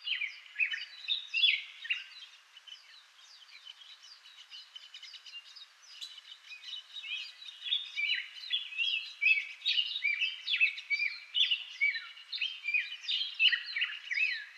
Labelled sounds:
Black-headed Grosbeak (Pheucticus melanocephalus)